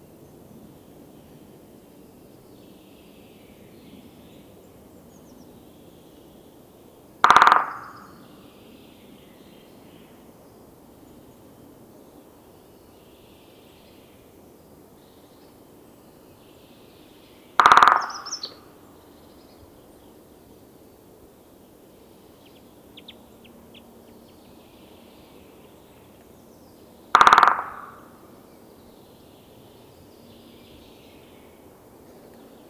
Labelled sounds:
Great Spotted Woodpecker (Dendrocopos major)
- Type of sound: drumming